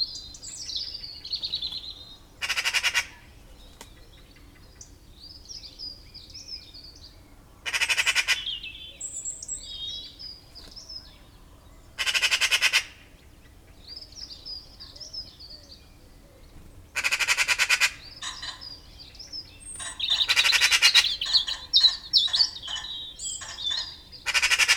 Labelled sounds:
Eurasian Magpie (Pica pica)
- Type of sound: call